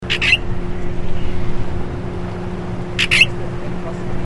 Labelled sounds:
Espanola Mockingbird (Mimus macdonaldi)
- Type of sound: call
- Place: Isla Española, Galapagos, Ecuador
- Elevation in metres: 10
- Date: 2011-04-09 07:27
- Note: Unfortunately brief 'ratchet' calls from a perched bird near tourist trail